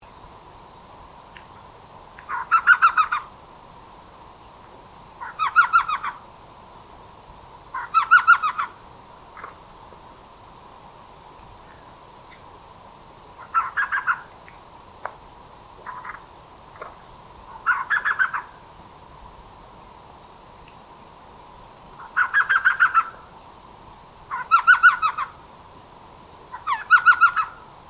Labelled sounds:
Elf Owl (Micrathene whitneyi)
- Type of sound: song
- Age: adult
- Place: Proctor Rd, Pima County, Arizona, United States
- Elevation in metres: 1300
- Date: 2021-05-18 22:00
- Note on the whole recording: About 10m away in mesquite bosque